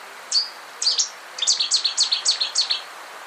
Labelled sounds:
Cetti's Warbler (Cettia cetti)
- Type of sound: song
- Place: Plouha, Côtes-d'Armor, Bretagne, France
- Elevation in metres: 30
- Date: 2020-09-02 12:00
- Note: Above the cliff